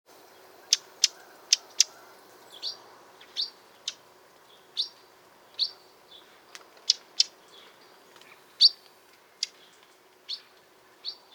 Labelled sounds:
European Pied Flycatcher (Ficedula hypoleuca)
- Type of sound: alarm call, begging call, call
- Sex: male
- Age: juvenile
- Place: Källedalen, Fröstorp, Tibro, Västergötland, Sweden
- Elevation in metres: 140
- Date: 2014-06-29 19:36